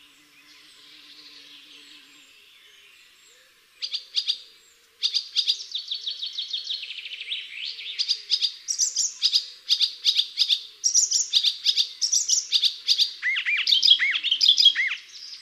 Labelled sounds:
Icterine Warbler (Hippolais icterina)
- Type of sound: song